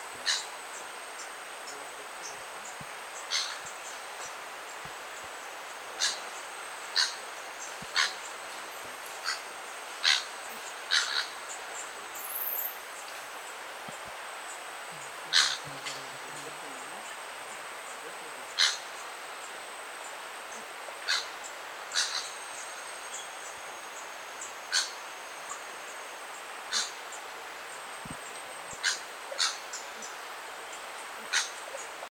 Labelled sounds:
White-headed Wren (Campylorhynchus albobrunneus)
- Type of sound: call